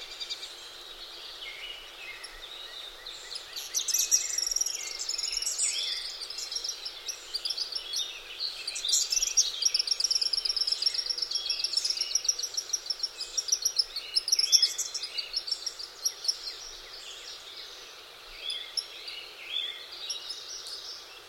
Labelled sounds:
Eastern Kingbird (Tyrannus tyrannus)
- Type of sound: call